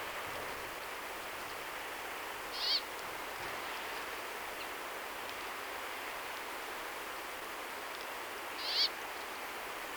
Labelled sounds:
Brambling (Fringilla montifringilla)
- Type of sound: nocturnal flight call
- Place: Armorique Natural Regional Park (near Ouessant), Finistère, Bretagne, France
- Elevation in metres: 30
- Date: 2021-11-11 01:00